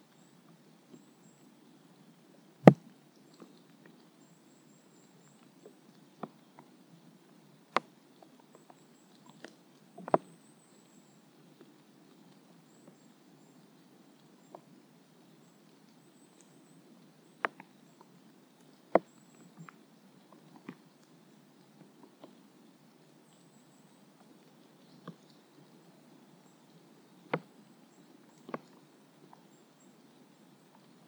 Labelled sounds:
Goldcrest (Regulus regulus)
- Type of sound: call